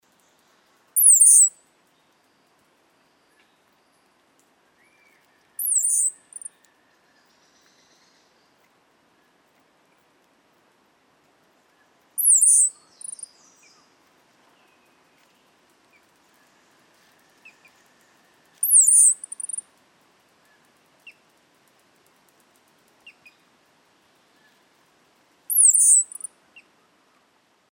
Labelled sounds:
Uniform Finch (Haplospiza unicolor)
- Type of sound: Song
- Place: Parque Estadual Intervales. Barra Grande, Brazil
- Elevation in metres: 800
- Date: 2003-10-30 11:05